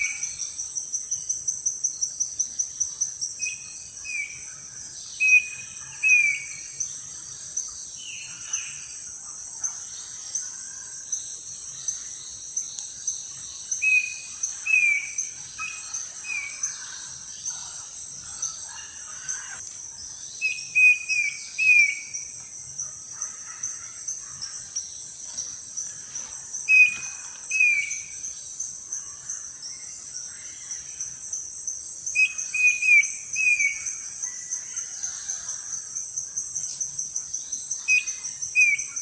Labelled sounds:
Chestnut-backed Antbird (Poliocrania exsul)
- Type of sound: song